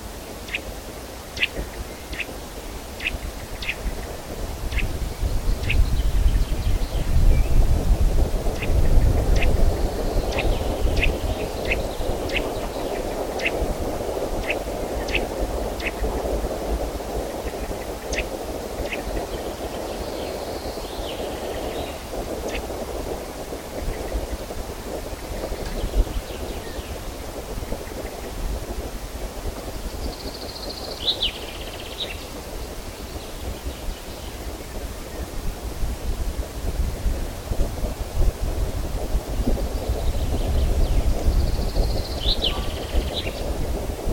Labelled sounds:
Eurasian Nuthatch (Sitta europaea)
- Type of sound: alarm call